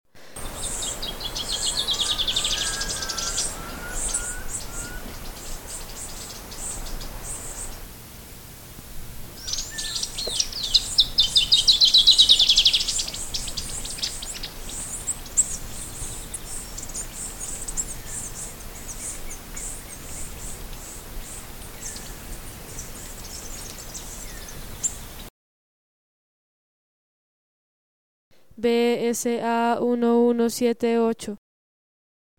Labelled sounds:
Black-crested Warbler (Myiothlypis nigrocristata)
- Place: SFF Iguaque, vereda San Pedro de Iguaque, Centro de visitantes, Colombia
- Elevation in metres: 3000
- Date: 1997-05-01